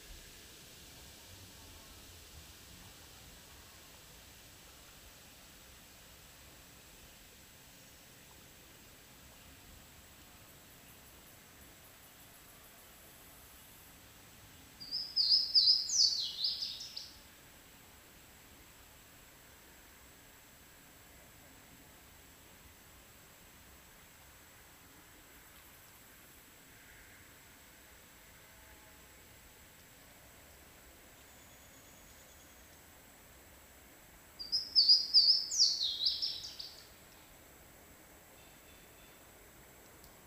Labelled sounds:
Louisiana Waterthrush (Parkesia motacilla)